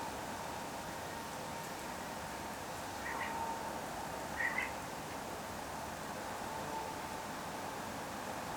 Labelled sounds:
Common Quail (Coturnix coturnix)
- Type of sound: nocturnal flight call
- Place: Dunkerque, Nord, Hauts-de-France, France
- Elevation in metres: 10
- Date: 2021-05-13 01:42